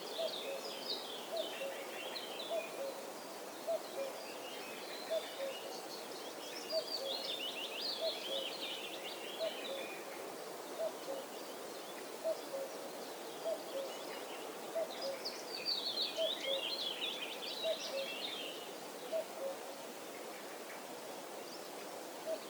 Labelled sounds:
Eurasian Blackcap (Sylvia atricapilla)